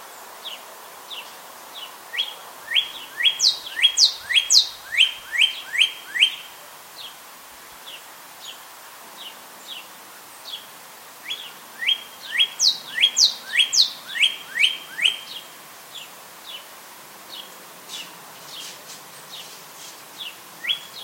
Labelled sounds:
Northern Cardinal (Cardinalis cardinalis)
- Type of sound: song